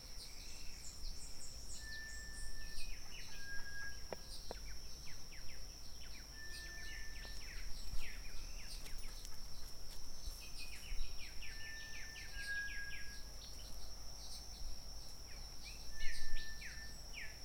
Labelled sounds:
Cinereous Tinamou (Crypturellus cinereus)
- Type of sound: song